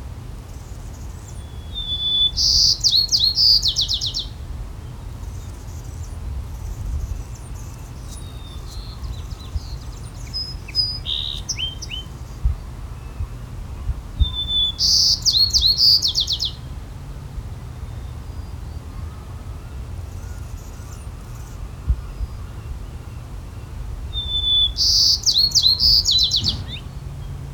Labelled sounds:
White-crowned Sparrow (Zonotrichia leucophrys)
- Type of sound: song